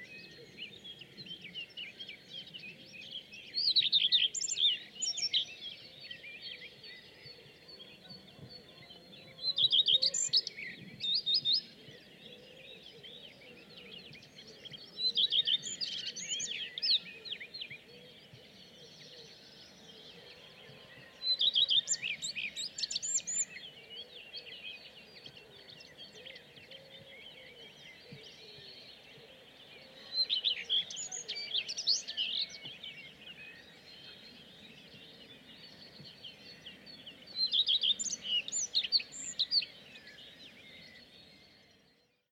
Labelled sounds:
Common Redstart (Phoenicurus phoenicurus)
- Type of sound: song